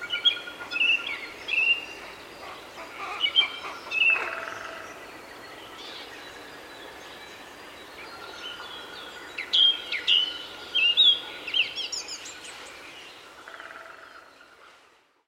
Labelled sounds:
Song Thrush (Turdus philomelos)
- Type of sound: song